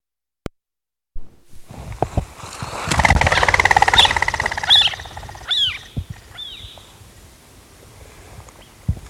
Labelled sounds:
Snow Mountains Quail (Anurophasis monorthonyx)
- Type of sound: Flush call
- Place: Habbema to Trikora trek, Snow Mountains, Papua, Indonesia
- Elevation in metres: 2800
- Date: 2009-10-19
- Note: After first bird flushed, I turned mike and recorder on: result. admin:coordinates approximate, from one of the other Habbema locations on XC